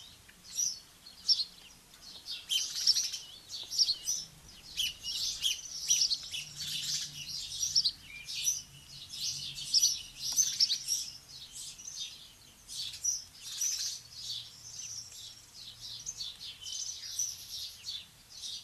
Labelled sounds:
House Sparrow (Passer domesticus)